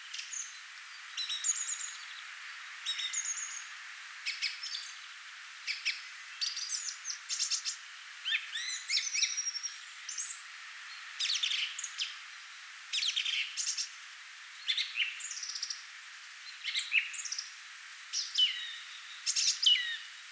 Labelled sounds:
Song Thrush (Turdus philomelos)
- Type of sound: song